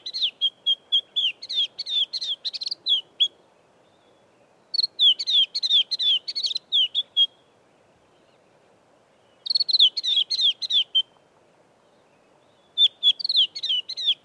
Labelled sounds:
White-browed Scrub Robin (Cercotrichas leucophrys)
- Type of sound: song